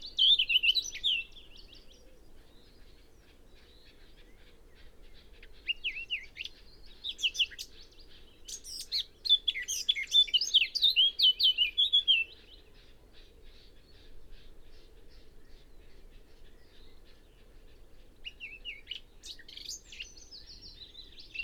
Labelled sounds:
Eurasian Blackcap (Sylvia atricapilla)
- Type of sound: song